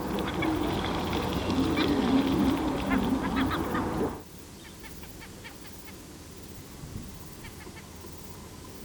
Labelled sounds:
Ruff (Calidris pugnax)
- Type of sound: flight call
- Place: Hyères, Var, Provence-Alpes-Côte d'Azur, France
- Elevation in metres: 0
- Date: 2017-08-23 00:00